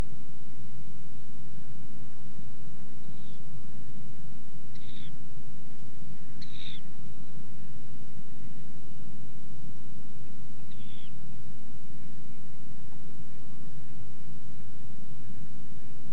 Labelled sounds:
Dunlin (Calidris alpina)
- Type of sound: nocturnal flight call
- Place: Tacumshane, Wexford, County Wexford, Ireland
- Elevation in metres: 0
- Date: 2022-03-28 03:00